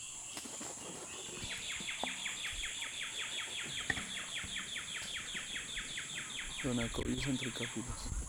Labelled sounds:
Black-capped Donacobius (Donacobius atricapilla)
- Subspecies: brachypterus
- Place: Puerto Boyacá, Boyacá, Colombia
- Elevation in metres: 140
- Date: 2020-07-20 07:30